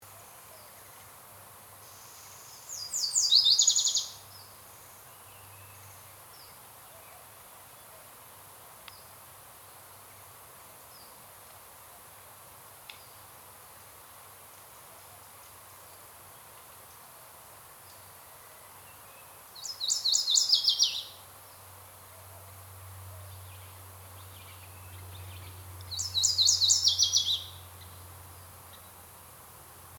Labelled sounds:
American Yellow Warbler (Setophaga aestiva)
- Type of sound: song
- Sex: male
- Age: adult
- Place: Winterhaven, Imperial County, California, United States
- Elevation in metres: 50
- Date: 2023-04-28 08:30
- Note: About 10m away in cottonwood grove